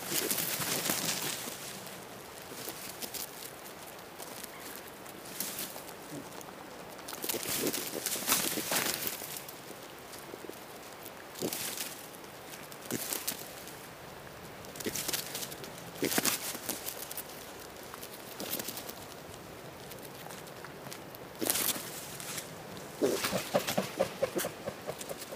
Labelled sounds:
Black Vulture (Coragyps atratus)
- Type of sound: call